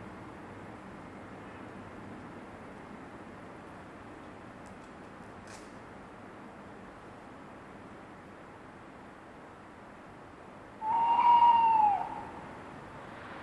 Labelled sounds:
Tawny Owl (Strix aluco)